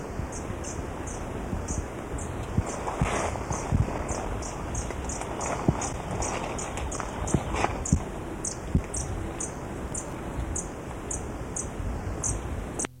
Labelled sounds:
Tourmaline Sunangel (Heliangelus exortis)
- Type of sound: song
- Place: Sumaco Camp 2, Orellana Province, Ecuador
- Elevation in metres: 2500
- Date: 2003-11-16 08:30